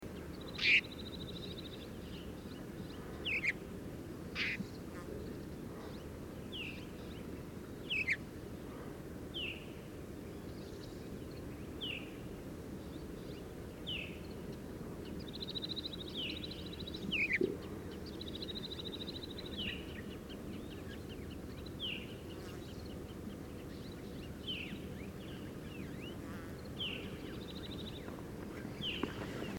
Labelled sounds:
Blackstart (Oenanthe melanura)
- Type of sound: call, song
- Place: Ain Hamran, Oman
- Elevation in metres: 50
- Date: 2010-01-31 07:30
- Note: Bird seen, appears to be one in the background -which you hear actually most of the time! Sorry for that